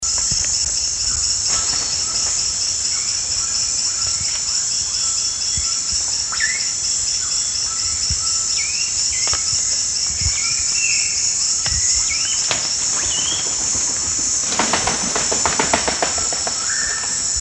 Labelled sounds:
Blue-throated Piping Guan (Pipile cumanensis)
- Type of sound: call, calls, wing flutter
- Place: Orellana: 'Maxus' road km 37 (27 km SSE Pompeya), Ecuador
- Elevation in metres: 250
- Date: 1994-10-31 18:00